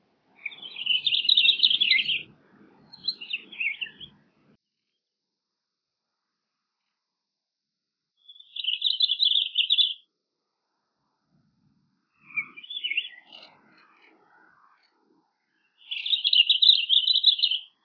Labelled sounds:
Sombre Rock Chat (Oenanthe dubia)
- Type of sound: song
- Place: East Shewa, Oromia, Ethiopia
- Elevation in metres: 950
- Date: 2014-04-09 06:45
- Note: Road noise was cleaned from the call, as well as the sound of a camera shutter as photographs were taken. Seen in typical lava field habitat. A single bird calling